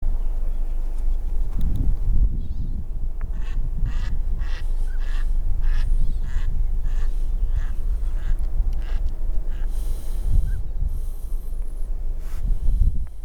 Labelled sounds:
Northern Pintail (Anas acuta)
- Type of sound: flight call
- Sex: female
- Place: Purovsky District, Yamalo-Nenets Autonomous Okrug, Russian Federation
- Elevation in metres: 60
- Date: 2018-06-05 23:00